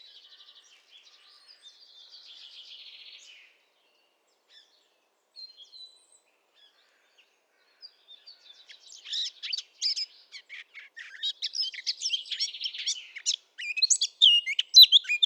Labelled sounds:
Eurasian Blackcap (Sylvia atricapilla)